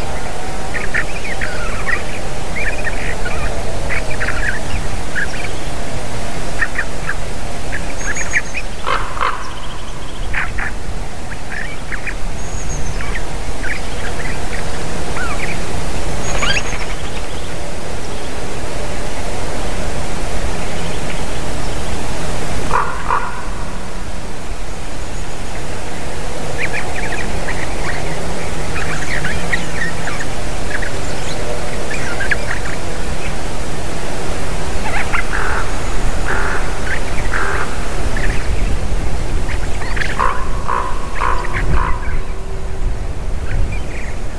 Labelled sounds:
Fieldfare (Turdus pilaris)
- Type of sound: song